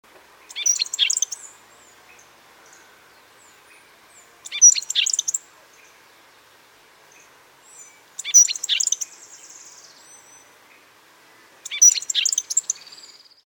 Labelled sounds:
Green-chinned Euphonia (Euphonia chalybea)
- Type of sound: song
- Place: São Francisco de Paula, Brazil
- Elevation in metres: 850
- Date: 2002-11-27 10:43
- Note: Grounds of Hotel Veraneio Hampel - sub-montane forest - bird recorded in XC84512, after playback of that recording